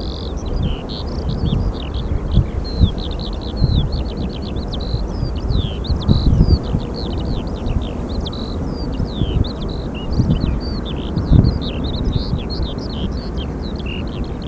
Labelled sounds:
Eurasian Skylark (Alauda arvensis)
- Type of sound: song